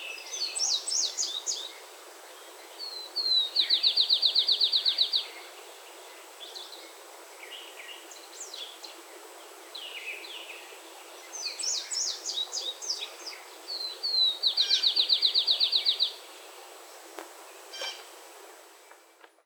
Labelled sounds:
Field Sparrow (Spizella pusilla)
- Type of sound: song